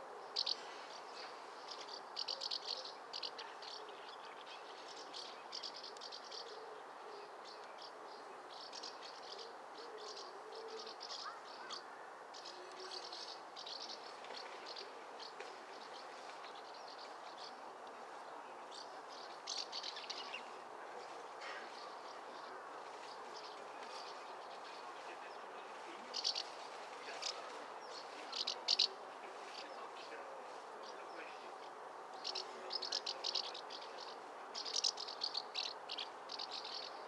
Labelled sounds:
Common House Martin (Delichon urbicum)
- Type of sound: flight call